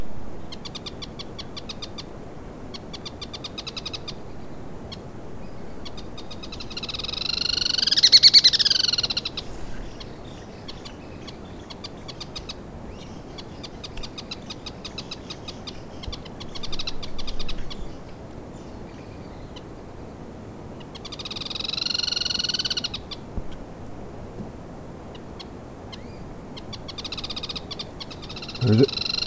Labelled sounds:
Royal Cinclodes (Cinclodes aricomae)
- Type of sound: song
- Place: Keara, La Paz, BO, Bolivia
- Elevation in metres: 4100
- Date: 2006-08-10